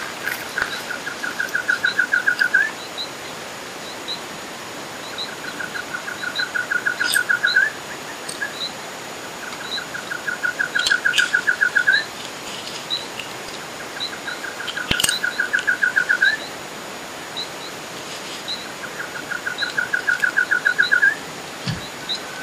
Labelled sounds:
Least Nighthawk (Chordeiles pusillus)
- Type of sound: song
- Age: adult
- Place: Aparecida de Goiânia, Goiás - Serra das areias, Brazil
- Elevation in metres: 1000
- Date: 2020-12-05 4:52